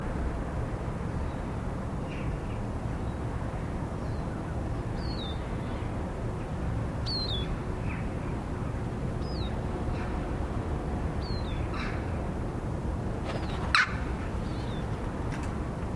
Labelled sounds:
Eurasian Siskin (Spinus spinus)
- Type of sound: flight call
- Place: Driel, Overbetuwe, Gelderland, Netherlands
- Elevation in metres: 10
- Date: 2016-11-25 07:15
- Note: automatically recorded at dawn